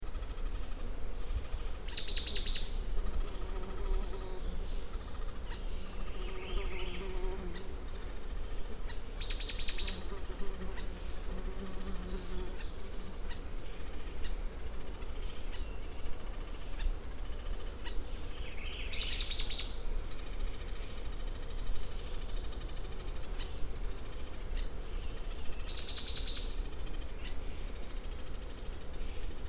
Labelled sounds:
Black-billed Scythebill (Campylorhamphus falcularius)
- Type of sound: song
- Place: Forestal Belga (Cruce Caballero), San Pedro, Misiones, Argentina
- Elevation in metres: 420
- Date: 2019-10-17 10:00
- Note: BLL530-18 "AVES ARGENTINAS/AOP Inventario Fauna"